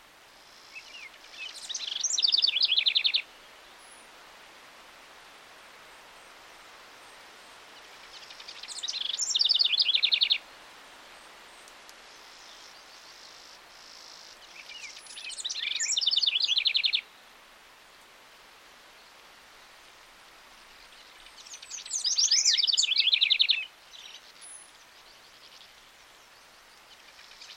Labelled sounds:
House Wren (Troglodytes aedon)
- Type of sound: song